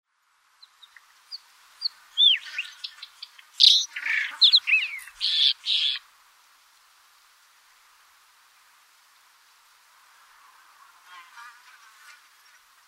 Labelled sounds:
Isabelline Wheatear (Oenanthe isabellina)
- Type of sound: song
- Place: Vigla, Lesvos, Greece
- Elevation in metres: 360
- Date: 2017-05-22 11:00
- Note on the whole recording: Territorial song from dry, barren crown of a hillside c360m. Song composed of long strophes of up to 25 secs begining with a short, sharp, downslurred whistle element, repeated in single or double phrases, before terminating in a crescendo of more complex phrases consisting of wheezes, hisses and harder 'chack' and 'churr' elements. This bird uttered all strophes during aerial display flights